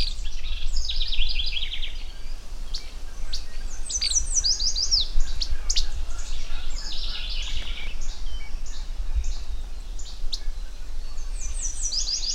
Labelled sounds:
Least Flycatcher (Empidonax minimus)
- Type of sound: call